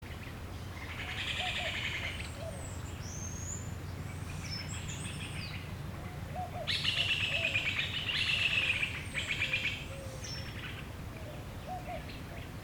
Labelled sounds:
Hispaniolan Woodpecker (Melanerpes striatus)
- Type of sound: song
- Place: Puerto Plata, Dominican Republic
- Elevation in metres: 60
- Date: 2015-01-24 10:30